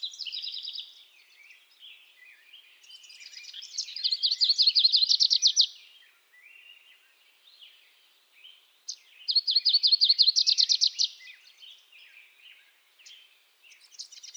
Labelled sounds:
Grace's Warbler (Setophaga graciae)